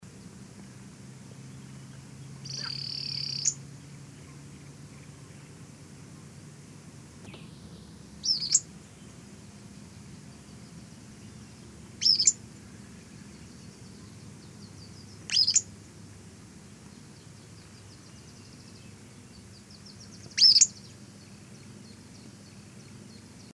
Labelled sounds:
Tufted Tit-Tyrant (Anairetes parulus)
- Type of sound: call
- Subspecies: aequatorialis
- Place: Pichincha: Pasochoa, Ecuador
- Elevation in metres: 3260
- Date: 1993-01-27 08:14